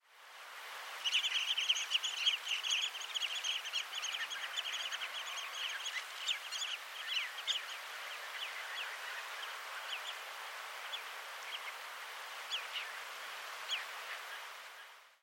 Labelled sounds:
Marsh Sandpiper (Tringa stagnatilis)
- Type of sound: call
- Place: Nanpu sea wall, Tangshan, Hebei, China
- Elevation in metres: 0
- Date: 2013-04-23 12:00
- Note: Calls from small flock